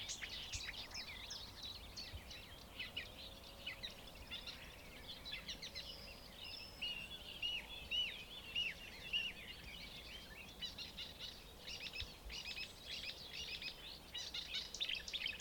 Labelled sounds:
Marsh Warbler (Acrocephalus palustris)
- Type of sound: song